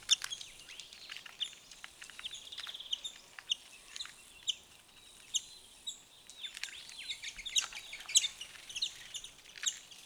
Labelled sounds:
Strong-billed Honeyeater (Melithreptus validirostris)
- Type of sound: call